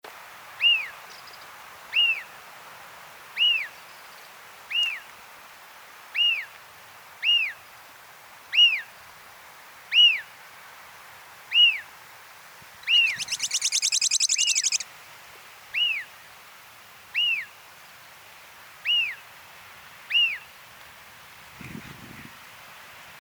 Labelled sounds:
Chilean Elaenia (Elaenia chilensis)
- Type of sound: call
- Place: Puesto de los Cisnes, Lago Buenos Aires, Santa Cruz, Argentina
- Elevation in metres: 360
- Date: 2018-01-01 12:00
- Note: In dense large shrubs about 10ft away